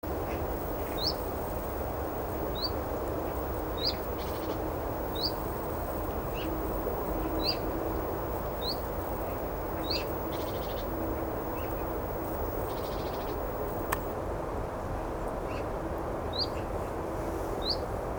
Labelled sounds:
Common Chiffchaff (Phylloscopus collybita)
- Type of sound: call, autumnal
- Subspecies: abietinus
- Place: Cheboksary, gorod Cheboksary, Республика Чувашская - Чувашия, Russian Federation
- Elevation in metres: 190
- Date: 2013-10-07 09:00